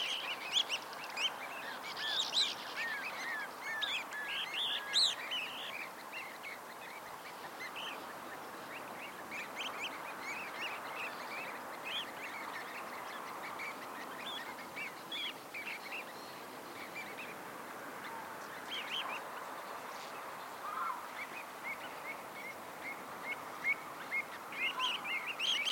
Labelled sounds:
Dunlin (Calidris alpina)
- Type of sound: call